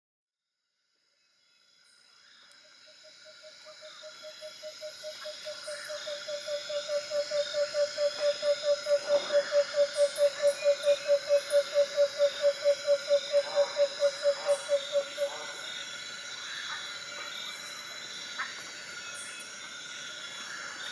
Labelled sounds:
Tawny-bellied Screech Owl (Megascops watsonii)
- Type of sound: song
- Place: Provincia de Sucumbíos, Ecuador
- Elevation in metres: 240
- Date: 2007-08-27 20:30